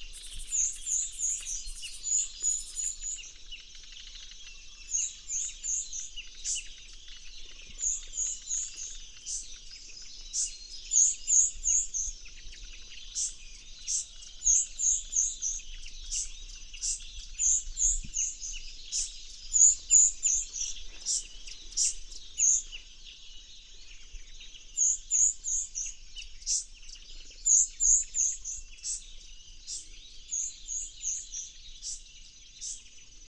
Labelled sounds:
Common Jery (Neomixis tenella)
- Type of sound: song